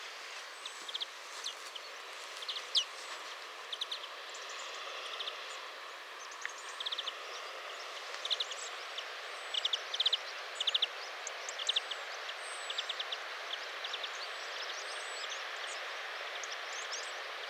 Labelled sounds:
European Greenfinch (Chloris chloris)
- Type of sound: flight call, wet call
- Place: Île-de-Sein, Finistère, Bretagne, France
- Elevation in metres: 0
- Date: 2022-10-12 08:30